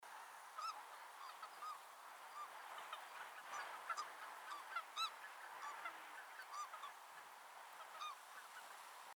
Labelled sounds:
Lesser White-fronted Goose (Anser erythropus)
- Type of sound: alarm call, call
- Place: Middelaar, Mook en Middelaar, Limburg, Netherlands
- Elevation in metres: 10
- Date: 2017-03-05 12:00